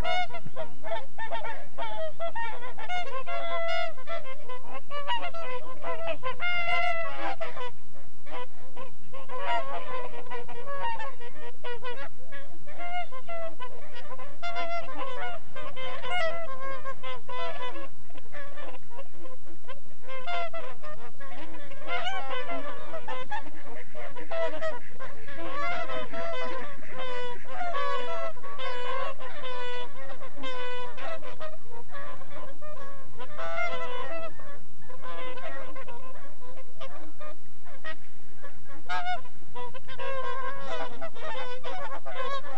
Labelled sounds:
Whooper Swan (Cygnus cygnus)
- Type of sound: nocturnal flight call